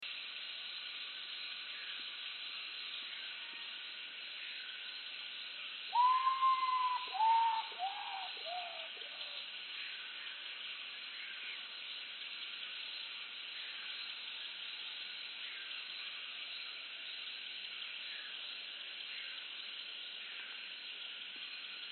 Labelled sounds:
Common Potoo (Nyctibius griseus)
- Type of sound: song
- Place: Reserva Ecológica dos Petroleiros, Tinguá, Nova Iguaçu, RJ, Brazil
- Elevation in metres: 75
- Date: 2013-11-15 23:00
- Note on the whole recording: Perched in the trees around the pond. Reserva Ecologica dos Petroleiros, Tingua